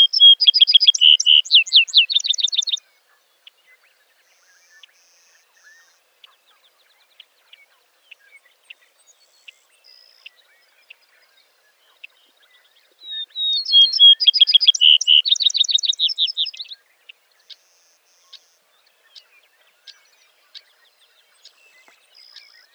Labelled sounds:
Vesper Sparrow (Pooecetes gramineus)
- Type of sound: song